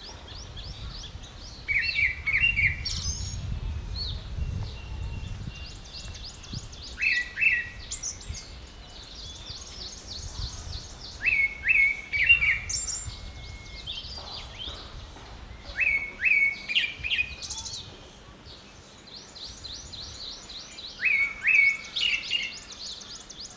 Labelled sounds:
Grey-winged Blackbird (Turdus boulboul)
- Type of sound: song